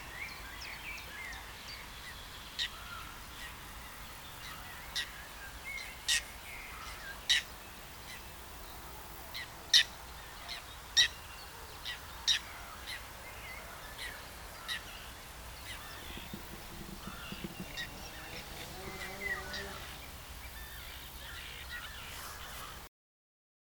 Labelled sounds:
Whiskered Tern (Chlidonias hybrida)
- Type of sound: call
- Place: Solonka, Pustomytivs'kyi district, Lviv Oblast, Ukraine
- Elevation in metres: 280
- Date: 2018-06-15 11:00